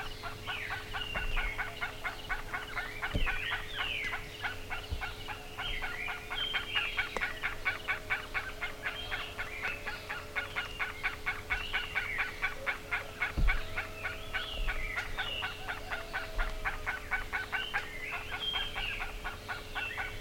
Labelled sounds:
Andean Guan (Penelope montagnii)
- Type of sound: call